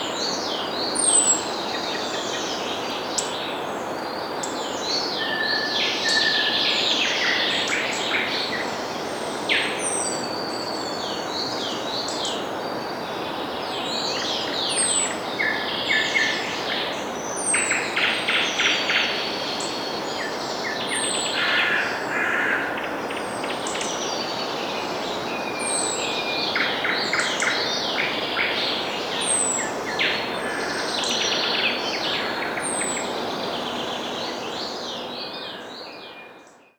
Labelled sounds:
European Robin (Erithacus rubecula)
- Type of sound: alarm call